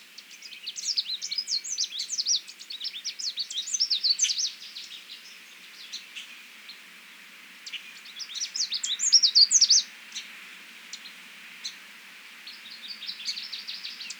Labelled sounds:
Canada Warbler (Cardellina canadensis)